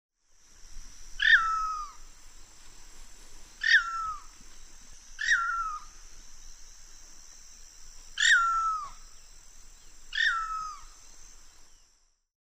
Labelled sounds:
Cuckoo Roller (Leptosomus discolor)
- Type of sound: call
- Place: Bemanevika, Mahajanga, Madagascar
- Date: 2012-10-06 16:00